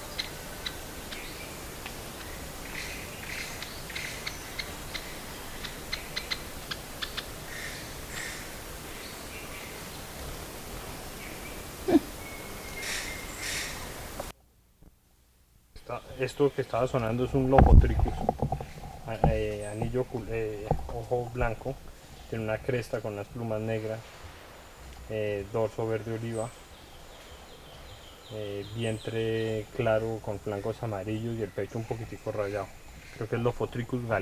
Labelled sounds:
Helmeted Pygmy Tyrant (Lophotriccus galeatus)